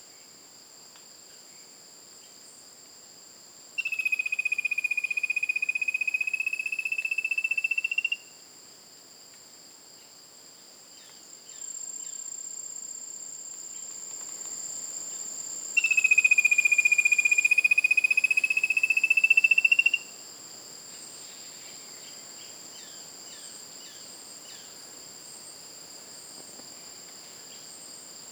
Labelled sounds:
Rufous-capped Antthrush (Formicarius colma)
- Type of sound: song, duet?
- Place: Ceima cachivera, Mitú, Colombia
- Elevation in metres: 200
- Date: 2023-03-06 07:33